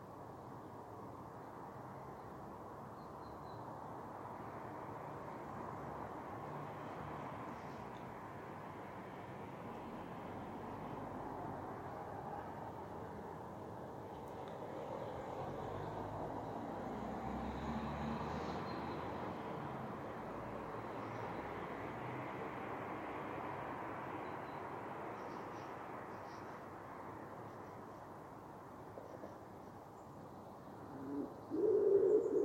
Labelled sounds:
Common Wood Pigeon (Columba palumbus)
- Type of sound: song